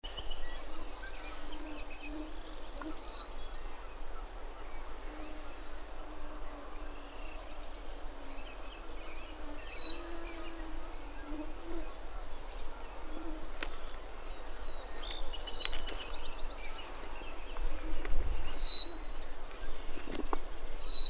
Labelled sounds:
Red-winged Blackbird (Agelaius phoeniceus)
- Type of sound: km south of Fishing Lake, SK call, song
- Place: Canada
- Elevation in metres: 3
- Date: 2013-05-28 12:40